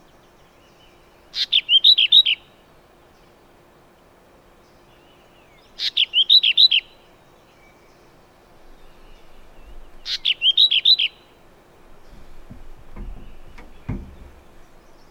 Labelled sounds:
Firethroat (Calliope pectardens)